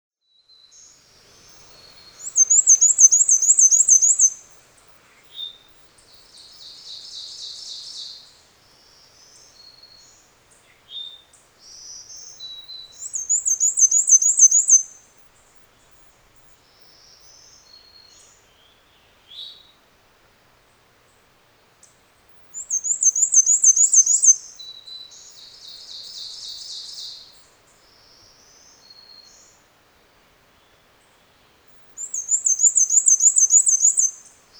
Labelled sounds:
Black-and-white Warbler (Mniotilta varia)
- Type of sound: song
- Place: Fayette Co., West Virginia, United States
- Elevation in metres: 871
- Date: 2010-05-06 7:00